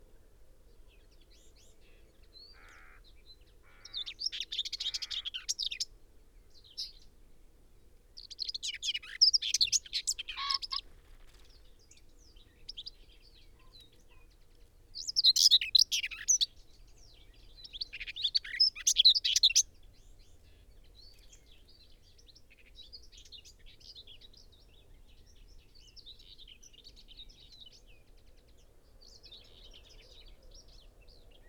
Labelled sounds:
Common Whitethroat (Curruca communis)
- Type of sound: song